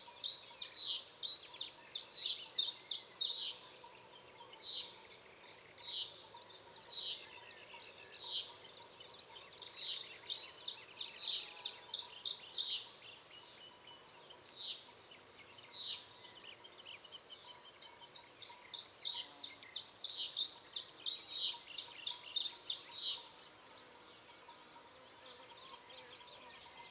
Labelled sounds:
Common Chiffchaff (Phylloscopus collybita)
- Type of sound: song